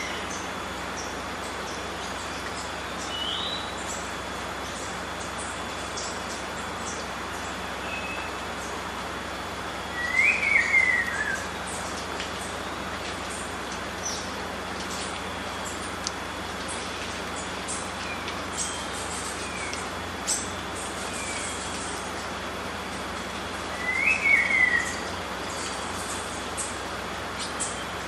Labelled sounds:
Slate-colored Grosbeak (Saltator grossus)
- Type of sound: song